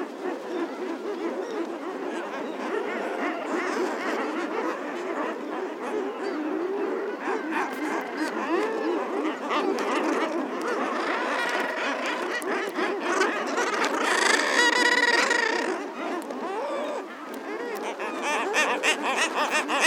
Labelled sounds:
Common Murre (Uria aalge)
- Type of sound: call